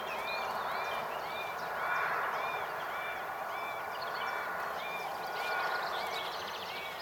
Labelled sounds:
Middle Spotted Woodpecker (Dendrocoptes medius)
- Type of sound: song
- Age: adult
- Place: Arrondissement de Gex (near Pougny), Ain, Auvergne-Rhône-Alpes, France
- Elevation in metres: 340
- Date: 2022-03-21 09:00